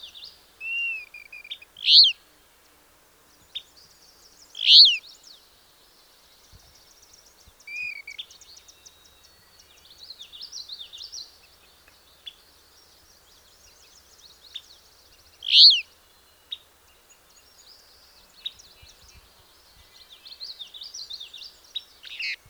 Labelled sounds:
Alder Flycatcher (Empidonax alnorum)
- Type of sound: call